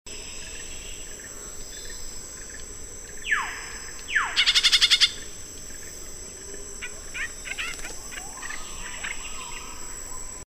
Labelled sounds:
Hook-billed Bulbul (Setornis criniger)
- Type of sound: call
- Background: Blue-eared Barbet (Psilopogon duvaucelii), Bornean White-bearded Gibbon (Hylobates albibarbis)
- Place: Lekahan, Gunung Palung National Park, West Kalimantan, Borneo, Indonesia
- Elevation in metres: 40
- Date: 2000-08-04
- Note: The first call (scolding) has been scored. Some different calls at the end